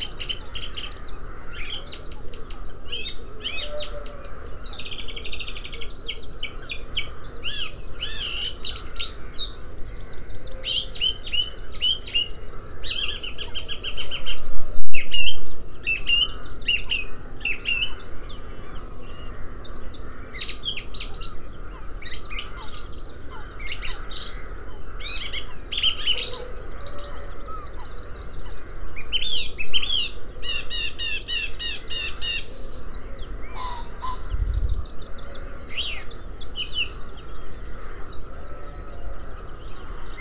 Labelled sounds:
Song Thrush (Turdus philomelos)